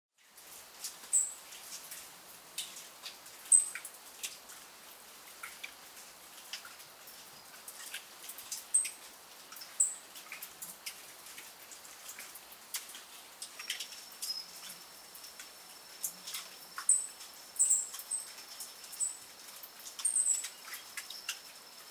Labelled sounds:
Blue-faced Parrotfinch (Erythrura trichroa)
- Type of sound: call
- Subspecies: sigillifer
- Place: Bilbilokabip, Ok Tedi headwaters, Western Province, Papua New Guinea
- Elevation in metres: 1800
- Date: 2013-02-23 08:40
- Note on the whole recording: Some noise reduction applied and c.30 secs of intervening sound removed